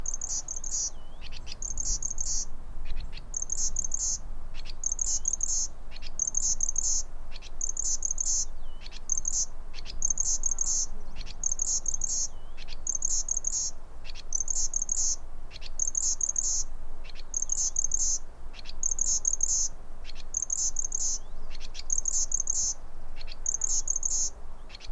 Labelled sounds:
West Himalayan Bush Warbler (Locustella kashmirensis)
- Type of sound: song
- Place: Above Dharali, uttarhashi, Uttarakhand, India
- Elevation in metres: 3741
- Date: 2016-06-18 10:40
- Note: The bird was singing, perched atop a Bell Rhododendron (Rhododendron campanulatum), at the edge of treeline. The bird was of Buff-morph as described by P.C. Rasmussen. Sex unconfirmed, but assumed to be singing male. Over cast conditions after a short spell of morning shower. Distance of the bird from the Mic would have been 6 meters appox